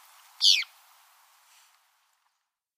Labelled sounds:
Plain-crested Elaenia (Elaenia cristata)
- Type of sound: call
- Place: Serra do Cipo, Minas Gerais, Brazil
- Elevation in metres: 950
- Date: 2016-09-25 08:30